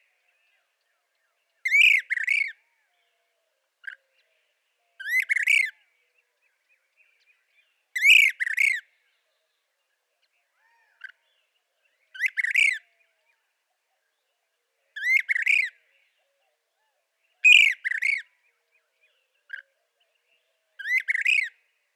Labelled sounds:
Brown-crested Flycatcher (Myiarchus tyrannulus)
- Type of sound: dawn song